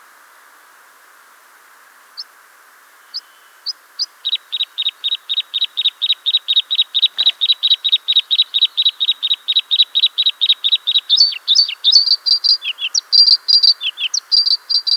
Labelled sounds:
Bluethroat (Luscinia svecica)
- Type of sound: song
- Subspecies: svecica
- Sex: male
- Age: adult
- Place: Straumsbukta SNI, Norway
- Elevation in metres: 10
- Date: 2022-05-31 10:00
- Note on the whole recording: Zoom F6 32-bit float Telinga MK2